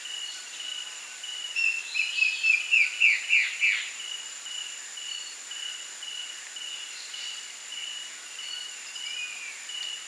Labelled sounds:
Imeri Warbling Antbird (Hypocnemis flavescens)
- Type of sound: call